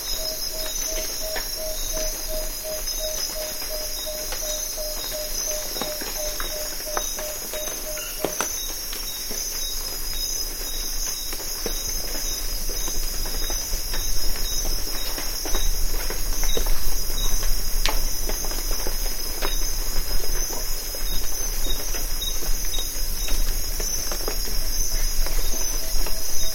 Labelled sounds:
Tawny-bellied Screech Owl (Megascops watsonii)
- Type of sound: song